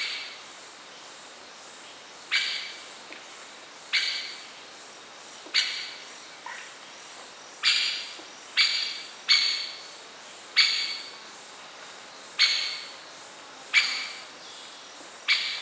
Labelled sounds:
Stripe-breasted Woodpecker (Dendrocopos atratus)
- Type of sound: call